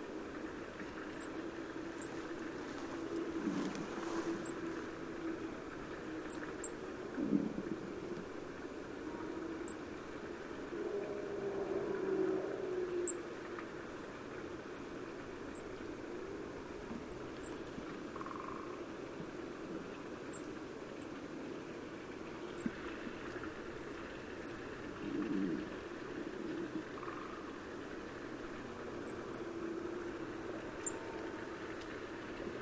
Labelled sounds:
Goldcrest (Regulus regulus)
- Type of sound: call